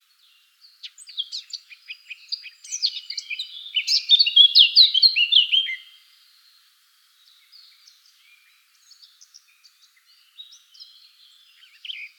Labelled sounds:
Eurasian Blackcap (Sylvia atricapilla)
- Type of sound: song
- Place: Augsburg, Siebentischwald, Siebenbrunner Quellflur (north), Germany
- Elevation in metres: 500
- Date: 2013-04-24 09:00
- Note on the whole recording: im mixed forest